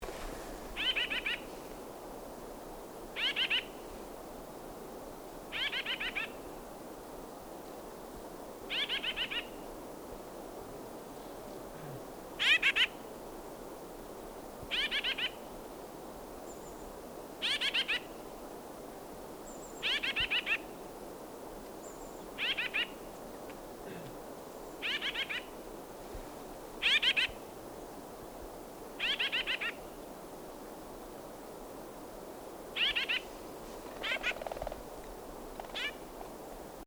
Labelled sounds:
White-winged Grosbeak (Mycerobas carnipes)
- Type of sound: song
- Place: Sela, Arunachal Pradesh, India
- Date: 2009-02-11
- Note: Bird singing/calling from top of spruce